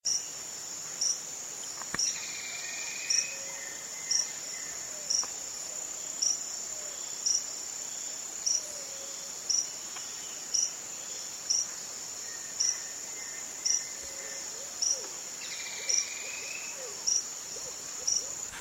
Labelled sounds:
Johannes's Tody-Tyrant (Hemitriccus iohannis)
- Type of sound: song
- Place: Vargas Guerra, Morona-Santiago, Ecuador
- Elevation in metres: 200
- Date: 2015-05-07 09:00
- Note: Same individual as XC245962 but after playback. Second known population in Ecuador found here today! Three territories along a one kilometer strectch of road. This was the third. A large scrubby marshy area with a 30 m wide woodland between the marsh and the main road